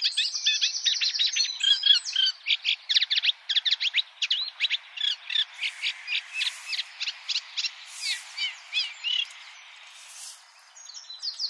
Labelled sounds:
Eurasian Reed Warbler (Acrocephalus scirpaceus)
- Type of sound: song